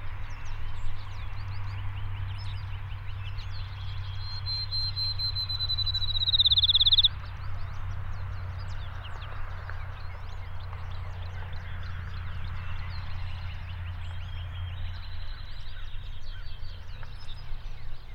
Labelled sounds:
Field Sparrow (Spizella pusilla)
- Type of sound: song